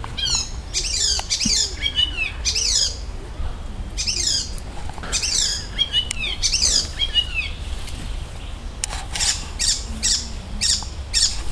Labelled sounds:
Icterine Warbler (Hippolais icterina)
- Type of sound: song